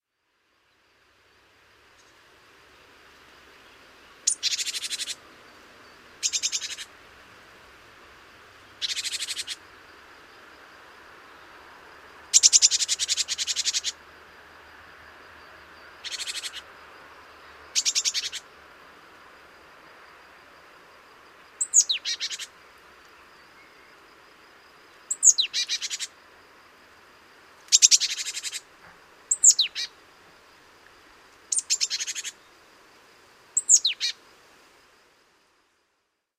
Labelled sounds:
Great Tit (Parus major)
- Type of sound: alarm call
- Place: Vence (Corenc), France
- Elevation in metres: 750
- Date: 2011-05-28 17:00
- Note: alarm near nest